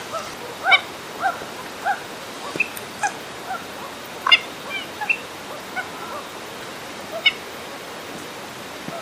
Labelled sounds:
Black-necked Stilt (Himantopus mexicanus)
- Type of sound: call
- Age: adult
- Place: Santa Rita do Novo Destino, Goiás, Chácara Jayrson, Brazil
- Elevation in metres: 500
- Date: 2021-09-08 8:25